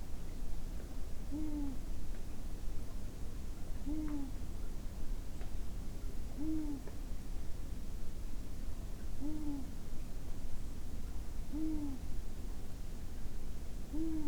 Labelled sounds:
Long-eared Owl (Asio otus)